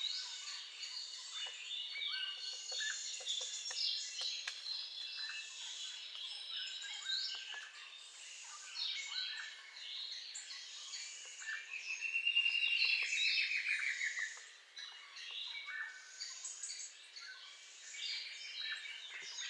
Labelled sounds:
Ivory-billed Woodcreeper (Xiphorhynchus flavigaster)
- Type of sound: song